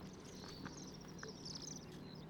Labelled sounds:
African Palm Swift (Cypsiurus parvus)
- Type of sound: song
- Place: Al Aridhah, Al Aridah, Jazan Province, Saudi Arabia
- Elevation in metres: 160
- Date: 2024-03-01 17:00